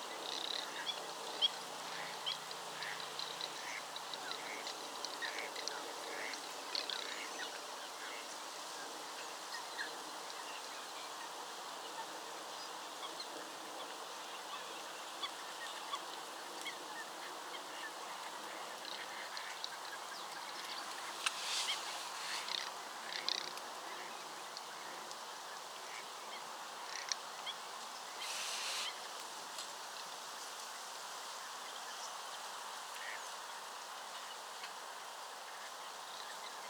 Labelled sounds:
Garganey (Spatula querquedula)